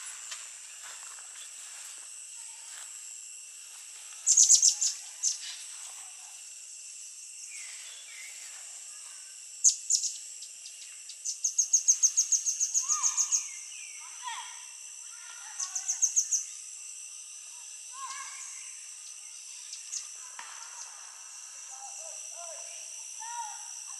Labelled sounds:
Velvet-fronted Nuthatch (Sitta frontalis)
- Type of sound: call, song
- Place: Coimbatore, Tamil Nadu, India
- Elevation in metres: 750
- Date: 2019-07-27 09:00